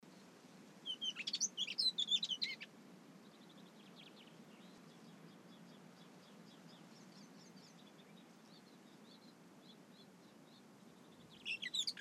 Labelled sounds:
Eurasian Blackcap (Sylvia atricapilla)
- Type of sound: song
- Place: Gulpen - Wittem, Netherlands
- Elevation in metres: 162
- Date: 2010-06-16 08:00